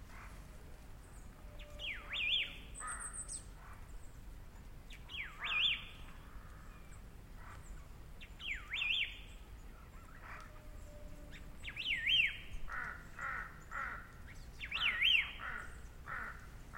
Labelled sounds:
Variegated Laughingthrush (Trochalopteron variegatum)